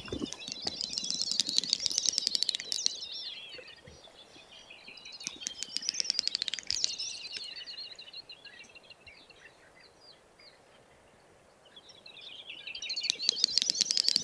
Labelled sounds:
Great Snipe (Gallinago media)
- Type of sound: lekking display male